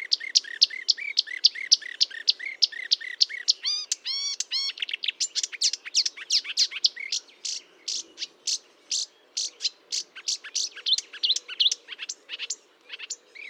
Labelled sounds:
Marsh Warbler (Acrocephalus palustris)
- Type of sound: song